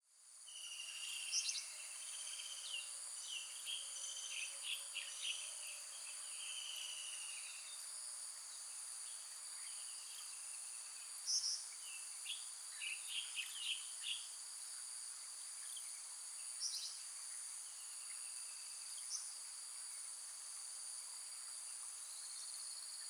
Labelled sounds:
Black-winged Flycatcher-shrike (Hemipus hirundinaceus)
- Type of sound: call, subsong
- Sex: male
- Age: adult
- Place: Taman Botani Shah Alam, Selangor, Malaysia
- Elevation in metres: 50
- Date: 2022-12-28 07:30